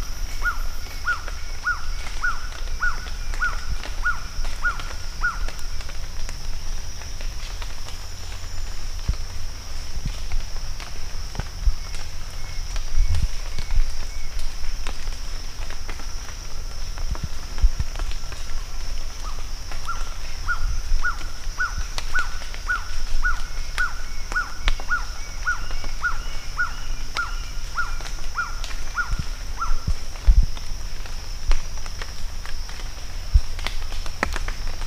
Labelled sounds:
Amazonian Trogon (Trogon ramonianus)
- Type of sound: song